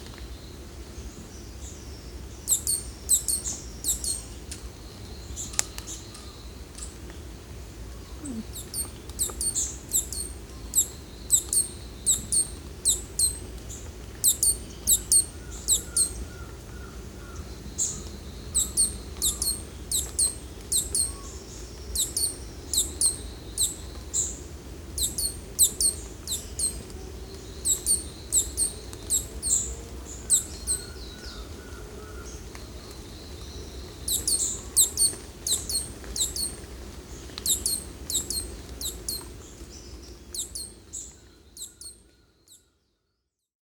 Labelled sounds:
Versicolored Emerald (Chrysuronia versicolor)
- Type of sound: call